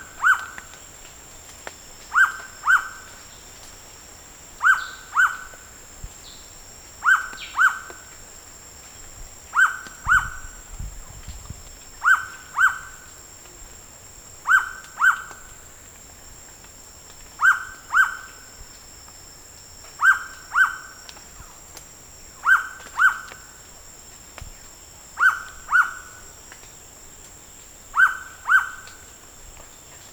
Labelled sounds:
Hooded Pitta (Pitta sordida)
- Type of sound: song